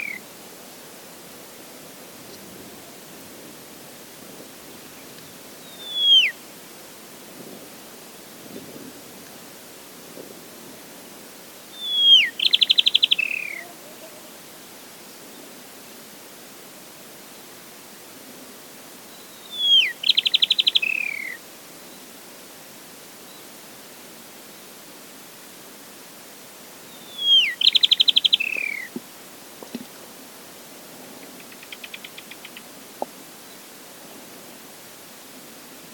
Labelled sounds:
African Rock Pipit (Anthus crenatus)
- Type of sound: song